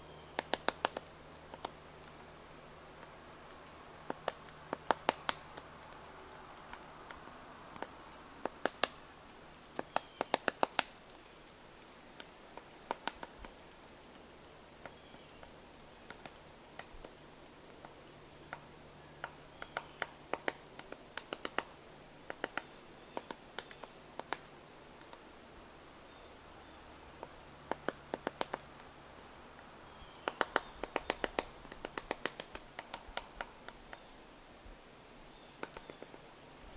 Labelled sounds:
American Three-toed Woodpecker (Picoides dorsalis)
- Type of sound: foraging for food